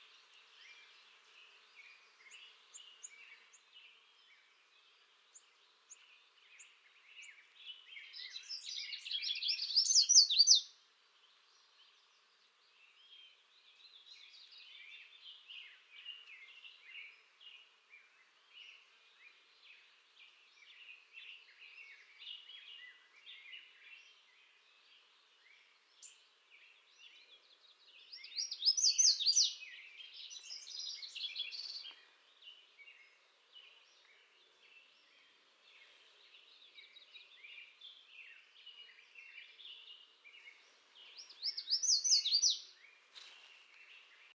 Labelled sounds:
Red-faced Warbler (Cardellina rubrifrons)
- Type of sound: song